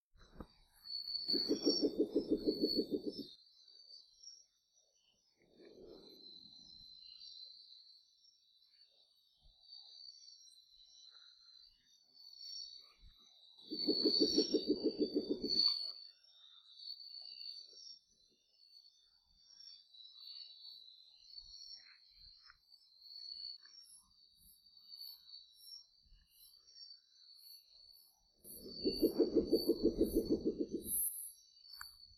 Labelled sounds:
Spectacled Owl (Pulsatrix perspicillata)
- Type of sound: song
- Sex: female, male
- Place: Areia, Paraíba, Brazil
- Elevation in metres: 550
- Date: 2017-08-07 18:39